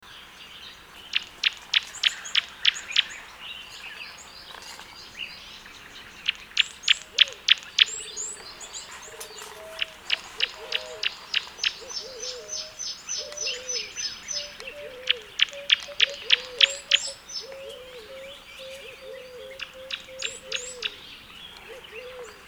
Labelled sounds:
Grey-backed Camaroptera (Camaroptera brevicaudata)
- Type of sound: song
- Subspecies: abessinica
- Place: Gambela, trail from the Metu road to the Baro River, Ethiopia
- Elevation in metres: 460
- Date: 2014-12-14 15:15
- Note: songs from a bird perched fairly low in a tall tree at the edge of disturbed secondary forest